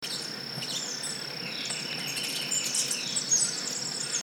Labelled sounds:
Green-backed Becard (Pachyramphus viridis)
- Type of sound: song
- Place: Major Vieira, Santa Catarina, Brazil
- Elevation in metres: 800
- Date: 2016-03-16 07:30